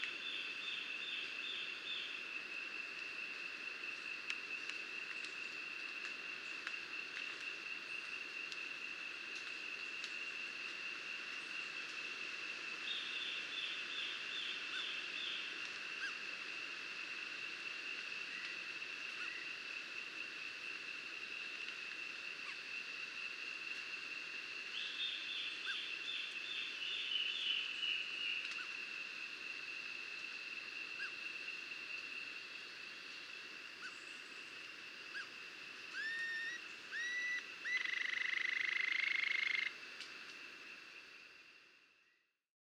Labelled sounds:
Yellow-billed Jacamar (Galbula albirostris)